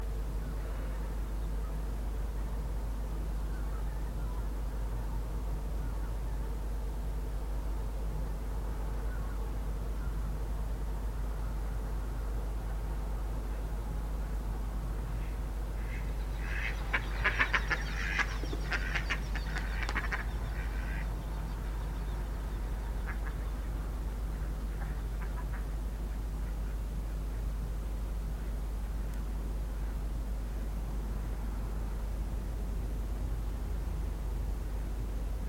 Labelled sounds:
Mallard (Anas platyrhynchos)
- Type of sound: call, flight call
- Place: Driel, Overbetuwe, Gelderland, Netherlands
- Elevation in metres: 10
- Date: 2017-01-18 23:20